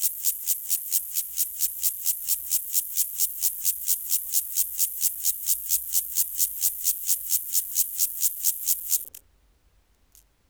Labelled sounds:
Gomphocerus sibiricus